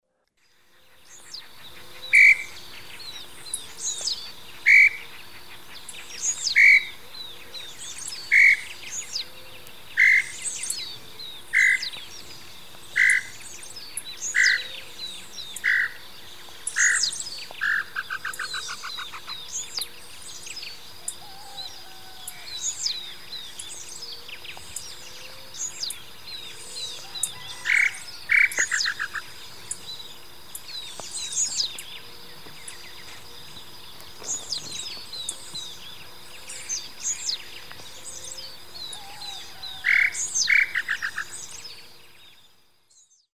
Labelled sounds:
Tataupa Tinamou (Crypturellus tataupa)
- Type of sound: song
- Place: San Martín: Shatayacu, ca. 11 km SE of Tarapoto, Peru
- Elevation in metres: 300